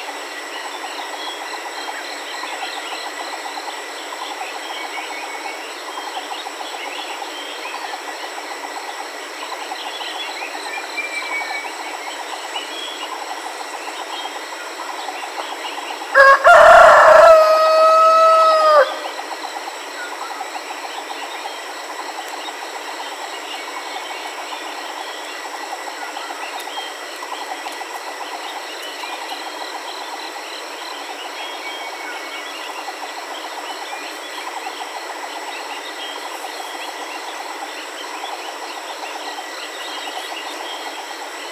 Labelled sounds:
Rufous-capped Babbler (Cyanoderma ruficeps)
- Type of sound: song